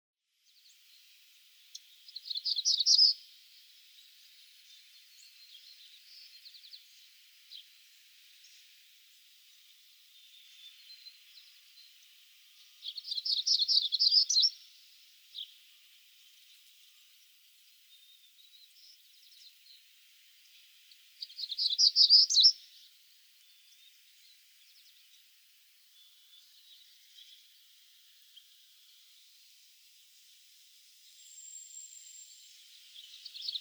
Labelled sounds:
Black-throated Grey Warbler (Setophaga nigrescens)
- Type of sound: call, song
- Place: Hilltop Park, Chula Vista, San Diego County, California, United States
- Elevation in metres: 40
- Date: 2013-04-04 07:36
- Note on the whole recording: on small tree in city park, singing jumbled song in migration